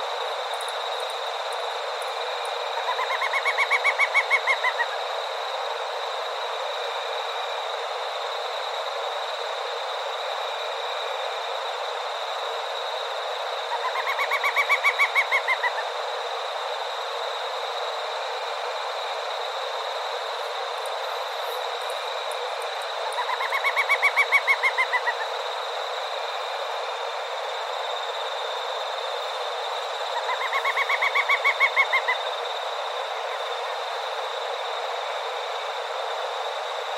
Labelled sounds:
Koepcke's Screech Owl (Megascops koepckeae)
- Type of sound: song